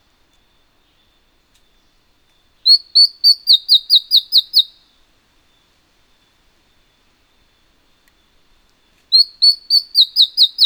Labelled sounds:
Dull-mantled Antbird (Sipia laemosticta)
- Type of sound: song